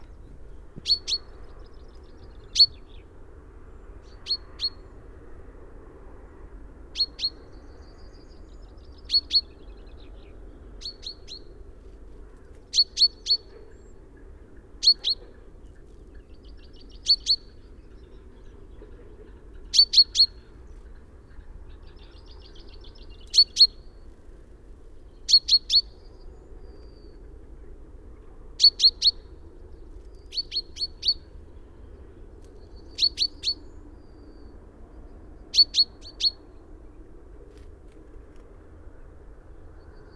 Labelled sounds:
Common Chaffinch (Fringilla coelebs)
- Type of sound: call
- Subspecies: coelebs
- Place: Ryedale District, (near Helperthorpe), North Yorkshire, England, United Kingdom
- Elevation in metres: 90
- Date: 2019-02-15 06:52